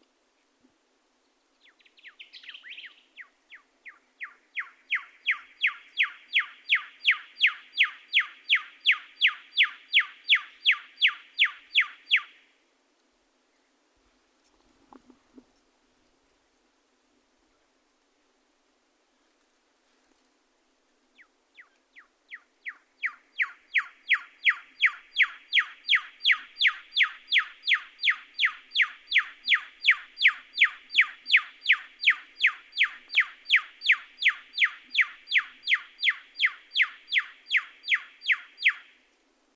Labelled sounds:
Gilbert's Whistler (Pachycephala inornata)
- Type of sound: song